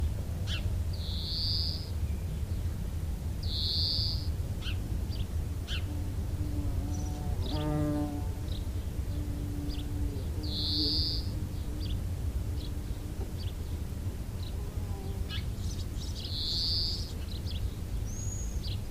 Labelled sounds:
European Greenfinch (Chloris chloris)
- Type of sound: call
- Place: Roosendaal, Roosendaal, Noord-Brabant, Netherlands
- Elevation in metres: 10
- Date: 2021-07-18 07:55